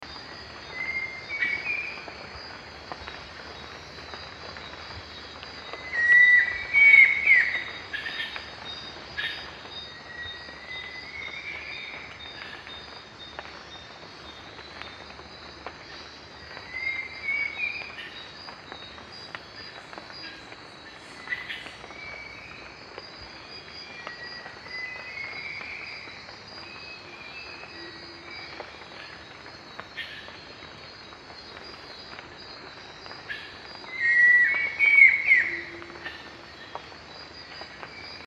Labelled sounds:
Hook-billed Kingfisher (Melidora macrorrhina)
- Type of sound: song
- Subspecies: jobiensis
- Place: Nimbokrang, Papua, Indonesia
- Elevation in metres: 70
- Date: 2014-07-27 04:25